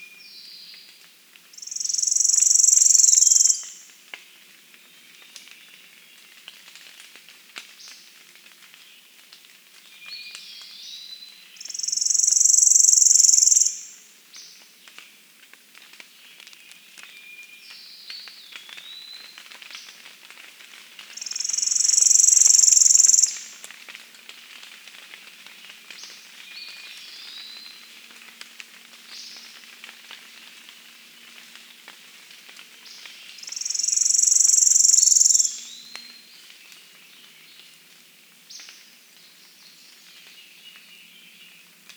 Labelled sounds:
Worm-eating Warbler (Helmitheros vermivorum)
- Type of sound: song